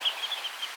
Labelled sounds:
Sanderling (Calidris alba)
- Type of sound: call
- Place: Nordfriesland (near List), Schleswig-Holstein, Germany
- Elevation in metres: 0
- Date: 2021-10-09 18:00